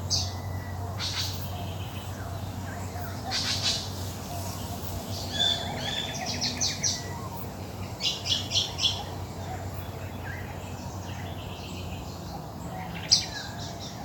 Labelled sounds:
Red-headed Myzomela (Myzomela erythrocephala)